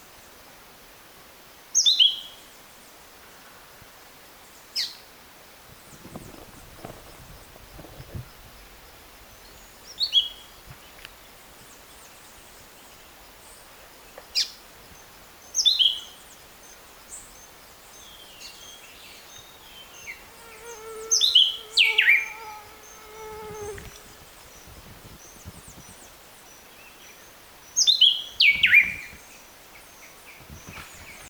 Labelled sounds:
Superciliated Wren (Cantorchilus superciliaris)
- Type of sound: song